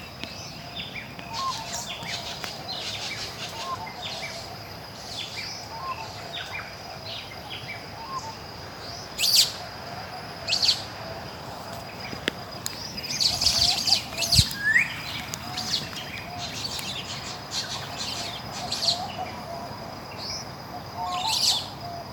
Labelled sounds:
White-bellied Cuckooshrike (Coracina papuensis)
- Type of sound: call